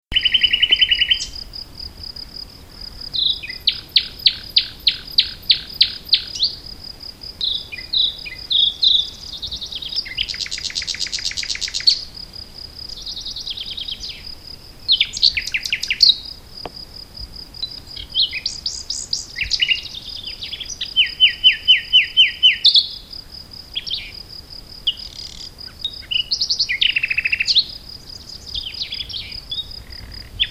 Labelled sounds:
Common Nightingale (Luscinia megarhynchos)
- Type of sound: song
- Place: Parentis-en-Born, Landes forest, Aquitaine, France
- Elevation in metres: 40
- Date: 2014-05-07 11:30
- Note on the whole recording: Bird singing from a huge bush of mimosa and small pine trees. Probably the nest-site. This bird is present since several days and sings from the same bush. Impossible to see it even we can approach fairly close to the bush while it continues to sing loudly